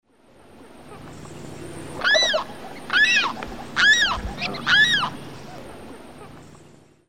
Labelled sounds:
Limpkin (Aramus guarauna)
- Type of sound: call
- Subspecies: guarauna
- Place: Manabí: La Segua marsh (Chone lakes), Ecuador
- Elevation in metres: 20